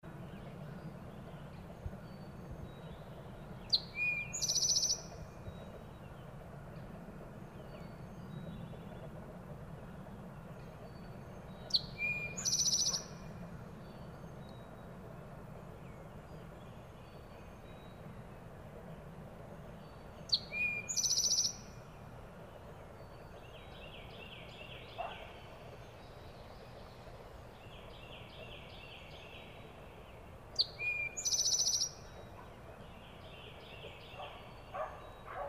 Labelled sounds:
Eastern Towhee (Pipilo erythrophthalmus)
- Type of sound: call, song
- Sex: male
- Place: Ashland, Clay County, Alabama, United States
- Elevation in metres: 240
- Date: 2017-04-01 06:30
- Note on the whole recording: No modification. Bird singing from blackberry vines on edge of field just after daylight. Bird was about 4 feet aboveground and about 30 feet from recordist